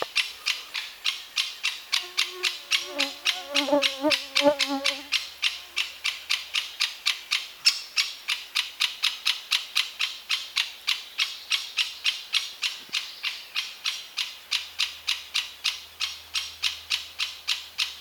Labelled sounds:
Great Spotted Woodpecker (Dendrocopos major)
- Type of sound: alarm call
- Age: adult
- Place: Lohja, Uusimaa, Finland
- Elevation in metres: 50
- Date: 2021-06-05 12:32
- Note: At the nest hole in the forest